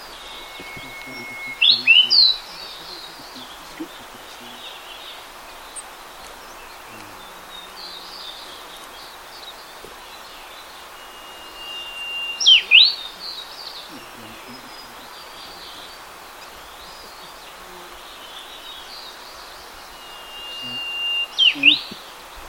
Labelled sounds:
Brown-flanked Bush Warbler (Horornis fortipes)
- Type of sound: song
- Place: Longcanggou, Yingjing, Sichuan, China
- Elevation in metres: 1800
- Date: 2015-06-10 10:30